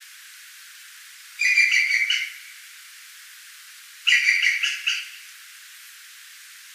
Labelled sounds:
European Green Woodpecker (Picus viridis)
- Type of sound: call
- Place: Augsburg, Lech km 47, 0--km 50, 4, Germany
- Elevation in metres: 500
- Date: 2013-09-21 19:00
- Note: in mixed forest with high rate of bushes - sound was trapped